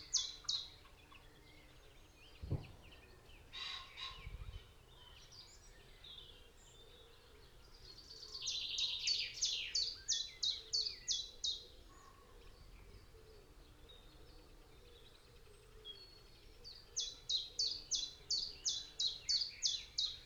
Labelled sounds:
Common Chiffchaff (Phylloscopus collybita)
- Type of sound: song